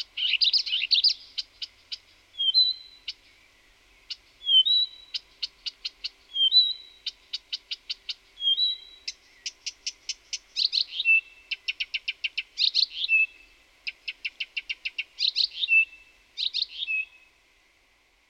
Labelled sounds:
Blyth's Reed Warbler (Acrocephalus dumetorum)
- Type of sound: song